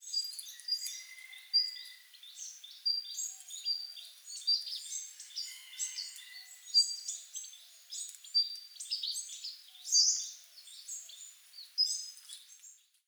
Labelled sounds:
Sakhalin Leaf Warbler (Phylloscopus borealoides)
- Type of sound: call
- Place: Than Khook Maa, Vientiane Prefecture, Laos
- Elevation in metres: 220
- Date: 2020-12-14 09:20
- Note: Seen only briefly and rather poorly while feeding close to canopy; ID based on sonogram (distinct from Pale-legged Leaf Warbler). May well be the first definite record for Laos if confirmed